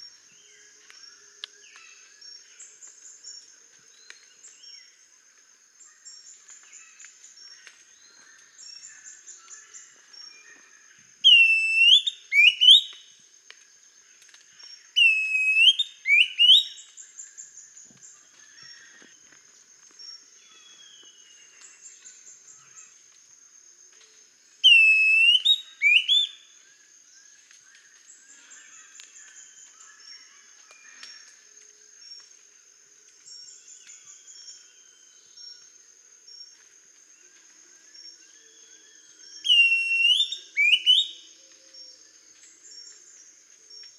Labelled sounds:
Russet-winged Schiffornis (Schiffornis stenorhyncha)